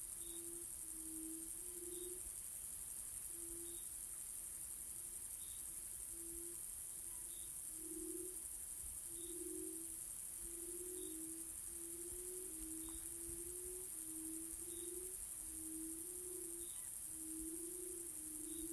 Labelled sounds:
Common Buttonquail (Turnix sylvaticus)
- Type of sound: call